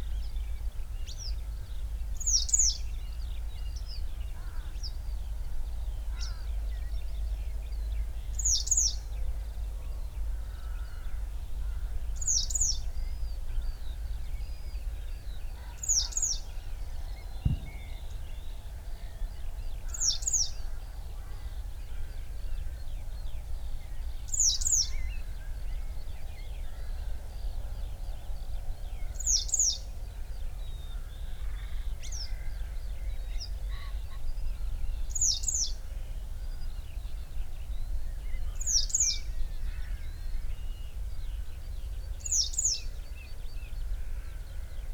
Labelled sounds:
Western Yellow Wagtail (Motacilla flava)